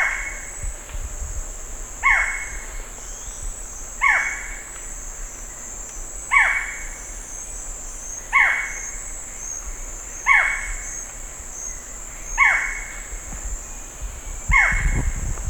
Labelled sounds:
Barred Forest Falcon (Micrastur ruficollis)
- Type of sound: call